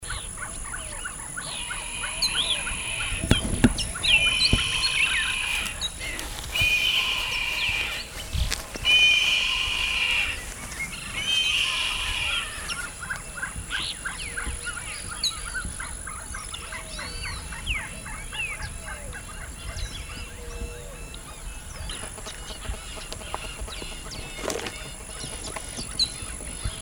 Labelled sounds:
Yellow-headed Caracara (Milvago chimachima)
- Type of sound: call
- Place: Betulia, Santander Department, Colombia
- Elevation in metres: 190
- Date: 2014-02-12 10:00